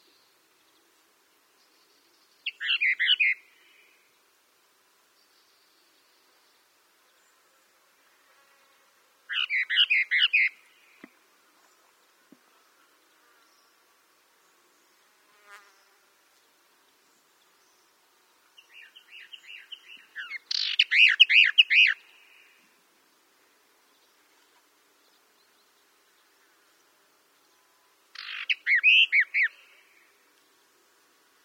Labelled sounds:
Western Orphean Warbler (Curruca hortensis)
- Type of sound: song